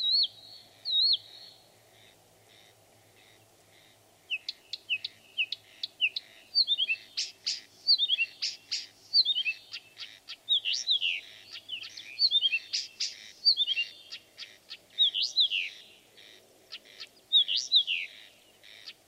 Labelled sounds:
Blyth's Reed Warbler (Acrocephalus dumetorum)
- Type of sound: song